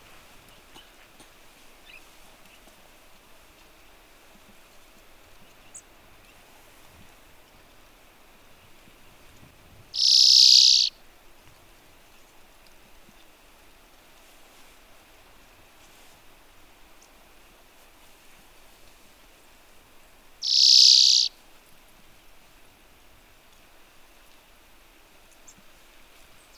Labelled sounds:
Band-tailed Seedeater (Catamenia analis)
- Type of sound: song